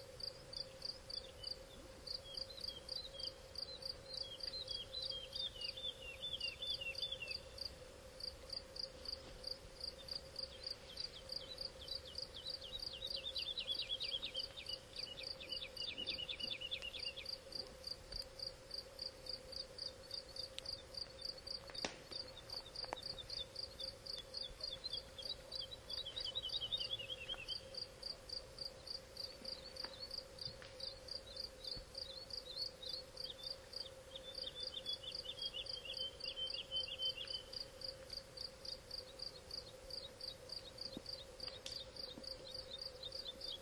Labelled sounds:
Woodlark (Lullula arborea)
- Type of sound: song